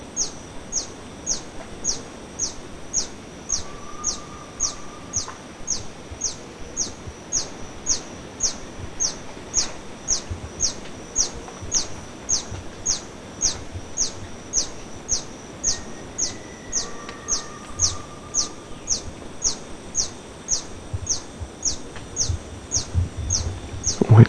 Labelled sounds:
White-bearded Hermit (Phaethornis hispidus)
- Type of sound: song
- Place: Cocha Cashu Biological Station, Manu National Park, Peru
- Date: 2001-09-30
- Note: long series of call notes. Habitat: Evergreen lowland forest, Flood plain forest. Ref: CC9B462